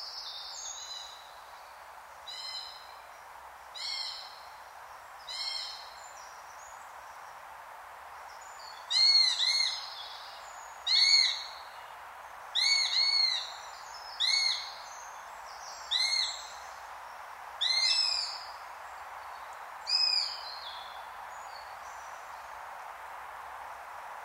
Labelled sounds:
Eurasian Sparrowhawk (Accipiter nisus)
- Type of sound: Calls of fledgelings